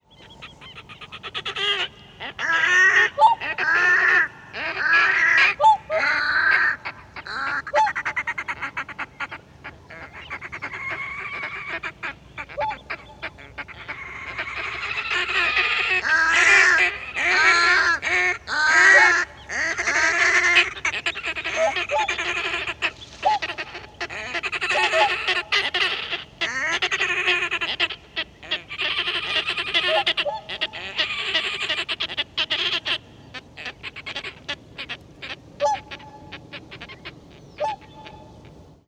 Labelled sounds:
Red-necked Grebe (Podiceps grisegena)
- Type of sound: song
- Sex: female, male
- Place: Avan, Tavelsjö, Västerbottens län, Sweden
- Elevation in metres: 100
- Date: 2019-05-16 18:00